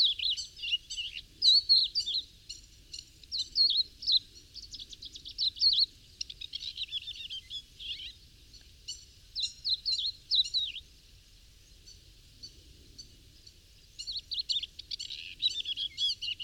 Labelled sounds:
Crested Lark (Galerida cristata)
- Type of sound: song